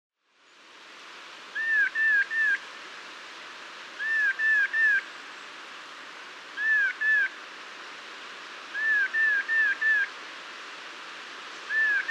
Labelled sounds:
Hoary-throated Barwing (Actinodura nipalensis)
- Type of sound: song
- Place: Eagle Nest pass area, Arrunachal Pradesh, India
- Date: 2018-03-31 08:00
- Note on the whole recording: Either this species or Streak-throated Barwing, visual ID problematic in this contact zone